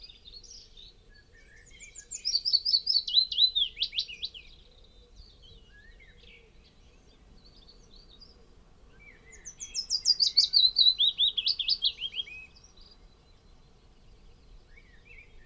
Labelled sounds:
Willow Warbler (Phylloscopus trochilus)
- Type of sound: song
- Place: Ryedale District (near West Lutton), North Yorkshire, England, United Kingdom
- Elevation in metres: 100
- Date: 2010-05-16